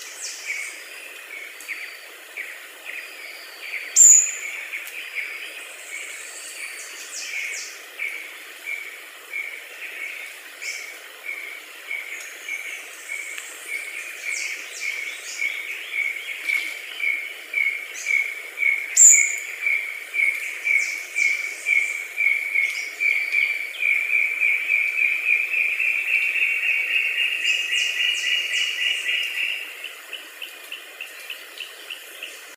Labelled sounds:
Brown Tinamou (Crypturellus obsoletus)
- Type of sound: song